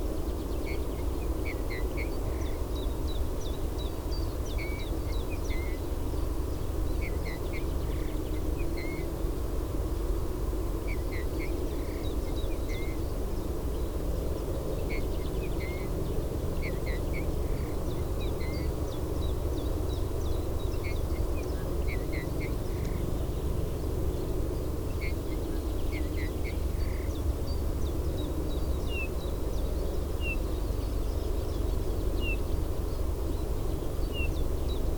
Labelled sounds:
Eurasian Bullfinch (Pyrrhula pyrrhula)